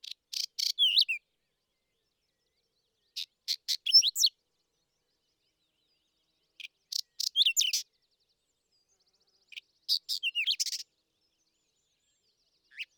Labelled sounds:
Whinchat (Saxicola rubetra)